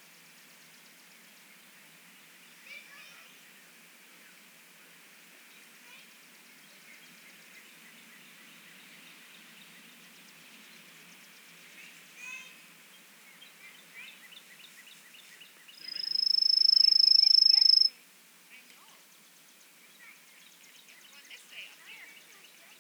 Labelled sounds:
Chipping Sparrow (Spizella passerina)
- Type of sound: song